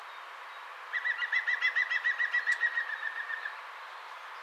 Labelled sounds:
European Green Woodpecker (Picus viridis)
- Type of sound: song
- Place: Arrondissement de Carcassonne (near Les Ilhes), Aude, Occitanie, France
- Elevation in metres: 300
- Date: 2023-04-06 19:30